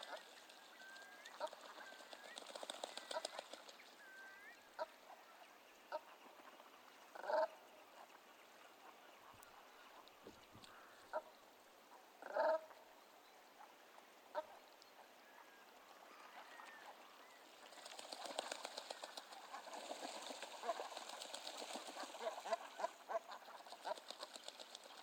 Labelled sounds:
Brant Goose (Branta bernicla)
- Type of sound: call